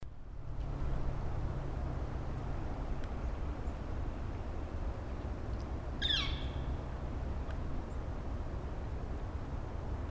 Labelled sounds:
Northern Flicker (Colaptes auratus)
- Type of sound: call
- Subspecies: cafer
- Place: Missoula, Missoula County, Montana, United States
- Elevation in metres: 950
- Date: 2016-03-04 12:27